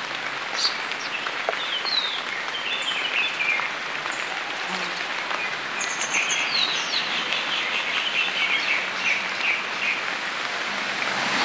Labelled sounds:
Common Myna (Acridotheres tristis)